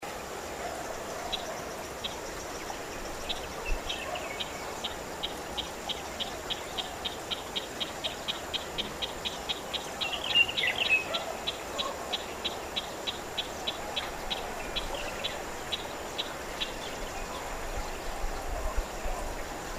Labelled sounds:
Slaty-breasted Rail (Lewinia striata)
- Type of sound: song
- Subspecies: taiwanus
- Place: Ji’an Township, Hualien County, Taiwan Province, Taiwan
- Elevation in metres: 60
- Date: 2014-04-08 07:57
- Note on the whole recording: Typical song of an individual within 15m